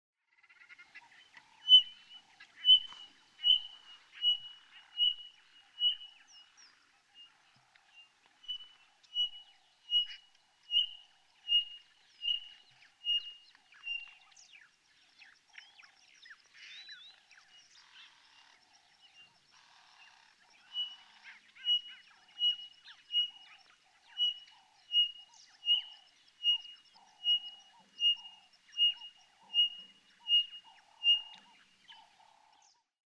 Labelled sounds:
Pririt Batis (Batis pririt)
- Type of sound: song
- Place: Bushberg Guestfarm, Namibia
- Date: 2016-11-13 6:30